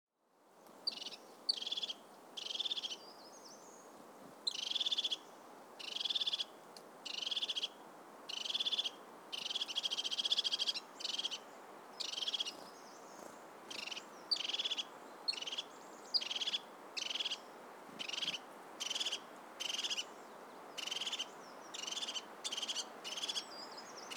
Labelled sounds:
European Crested Tit (Lophophanes cristatus)
- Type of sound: alarm call
- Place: Salvezines, Aude, Occitanie, France
- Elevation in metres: 1100
- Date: 2022-02-27 09:20
- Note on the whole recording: The birds found my microphone! m10 + internal mics